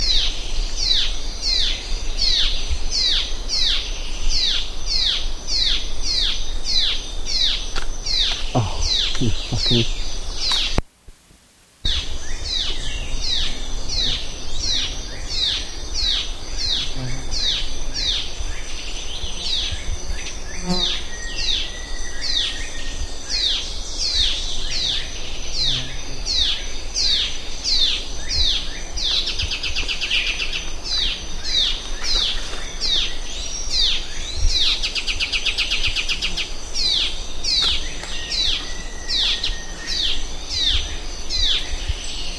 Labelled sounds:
Tawny-faced Gnatwren (Microbates cinereiventris)
- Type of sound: call
- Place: Amazonia Lodge, Alto Madre de Dios, Peru
- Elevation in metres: 600
- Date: 2004-12-04 06:05
- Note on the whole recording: mostly after playback; 1 or 2 birds in understorey flockDistance to observer: 12 m. Perch height: 0.5 m. Tape counter: 861